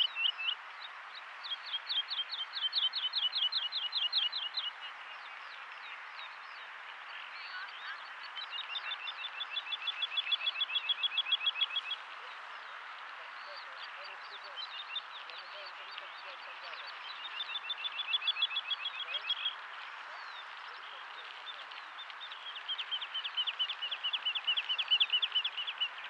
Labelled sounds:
Woodlark (Lullula arborea)
- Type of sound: song